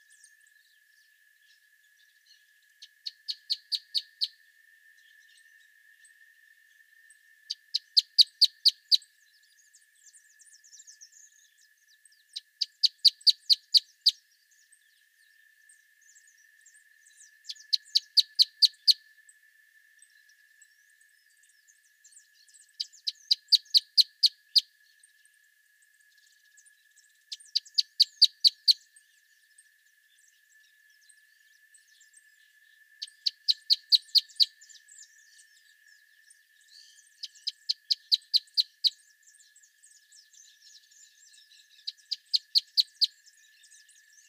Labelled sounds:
Bolivian Earthcreeper (Tarphonomus harterti)